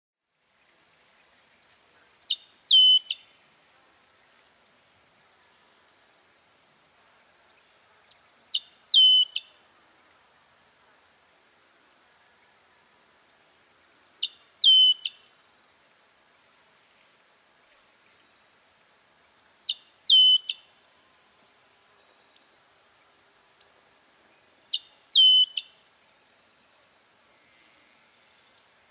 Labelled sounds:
Rufous-winged Sparrow (Peucaea carpalis)
- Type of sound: song
- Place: below Madera Canyon, near Green Valley, Pima County, Arizona, United States
- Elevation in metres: 1100
- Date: 2012-07-24 17:44
- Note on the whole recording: changes song at 3:40 & 7:58